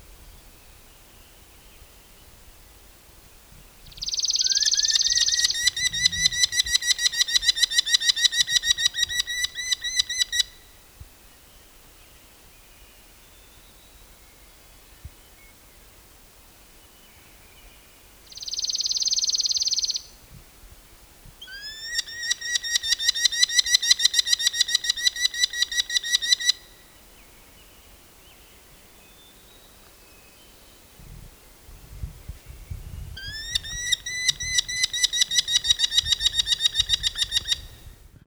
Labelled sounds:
Merlin (Falco columbarius)
- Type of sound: call